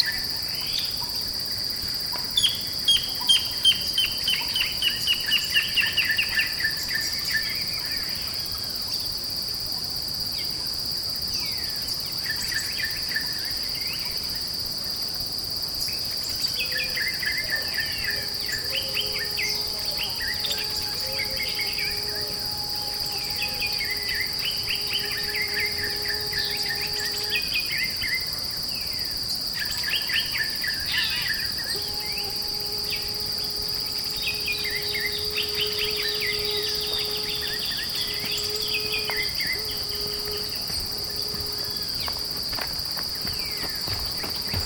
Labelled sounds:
Blue-grey Saltator (Saltator coerulescens)